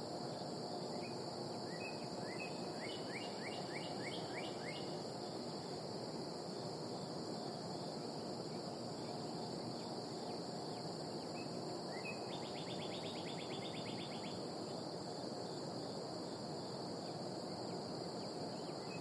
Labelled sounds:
Northern Cardinal (Cardinalis cardinalis)